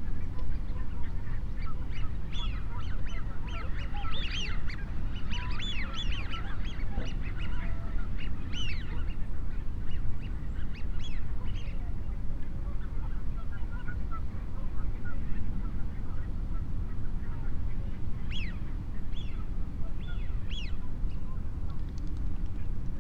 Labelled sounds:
Eurasian Wigeon (Mareca penelope)